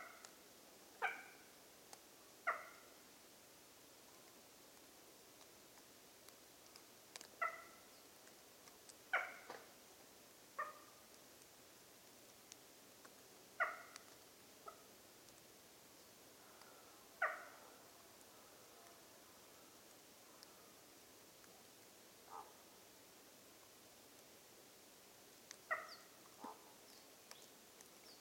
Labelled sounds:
Northern Goshawk (Accipiter gentilis)
- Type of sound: call